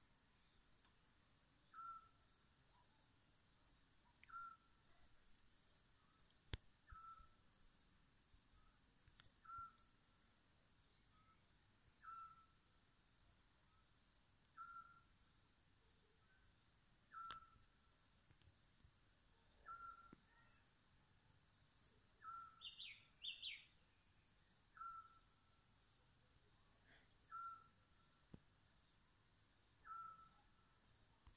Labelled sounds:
Eurasian Scops Owl (Otus scops)
- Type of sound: call